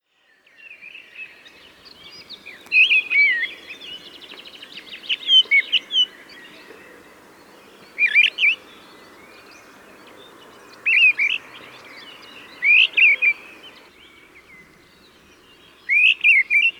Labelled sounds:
Mistle Thrush (Turdus viscivorus)
- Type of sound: song
- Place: Ferrara di Monte Baldo, Verona, Veneto, Italy
- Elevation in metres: 1000
- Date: 2015-04-25 13:00